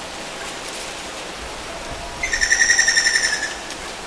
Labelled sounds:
Ashy Woodpecker (Mulleripicus fulvus)
- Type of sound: call
- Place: Bogani Nani Wartabone National Park, Sulawesi, Indonesia
- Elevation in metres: 360
- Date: 2015-09-22 09:00